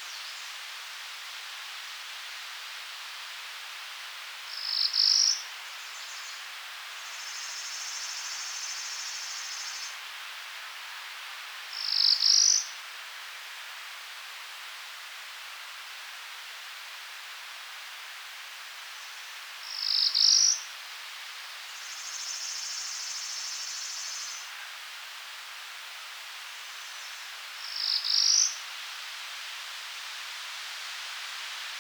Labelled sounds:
Cerulean Warbler (Setophaga cerulea)
- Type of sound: song